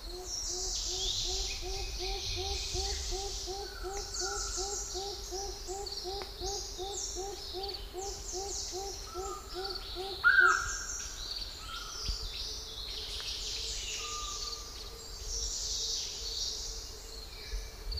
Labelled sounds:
Sao Tome Scops Owl (Otus hartlaubi)
- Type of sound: song